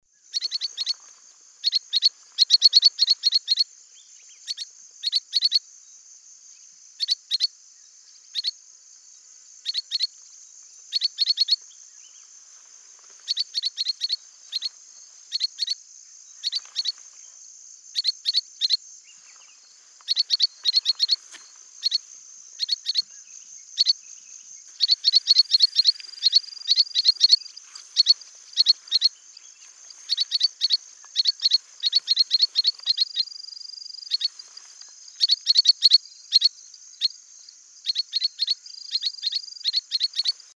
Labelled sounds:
Stout Cisticola (Cisticola robustus)
- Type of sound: call
- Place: Kalwelwa (main forst), Northwestern Province, Zambia
- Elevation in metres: 1400
- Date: 2021-12-12